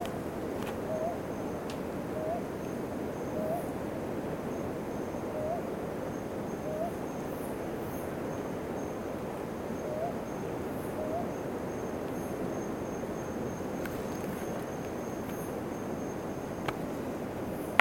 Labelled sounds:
Brown Hawk-Owl (Ninox scutulata)
- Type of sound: call
- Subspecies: unknown
- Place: Surin Islands National Park, Thailand
- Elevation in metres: 3
- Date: 2015-03-06 02:00